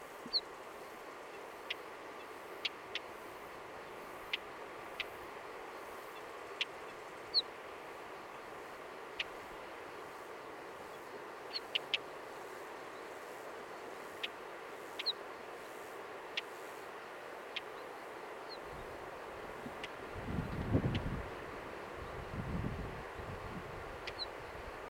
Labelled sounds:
Northern Wheatear (Oenanthe oenanthe)
- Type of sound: alarm call, call
- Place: Gresse-en-Vercors, Isère, Auvergne-Rhône-Alpes, France
- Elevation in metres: 1600
- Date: 2018-08-06 15:30